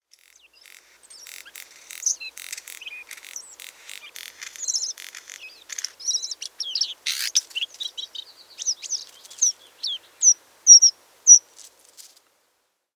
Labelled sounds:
Bluethroat (Luscinia svecica)
- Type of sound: song
- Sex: male
- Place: Træna, Nordland, Norway
- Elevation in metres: 0
- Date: 2015-05-25 07:30
- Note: Strange song performed by male jumping around under some bushes on ground